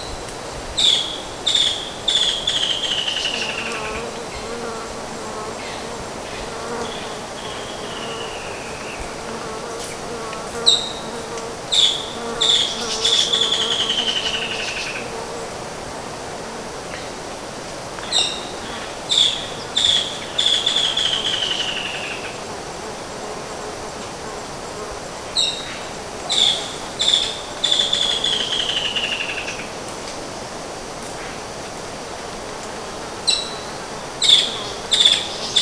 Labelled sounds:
Mangrove Kingfisher (Halcyon senegaloides)
- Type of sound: song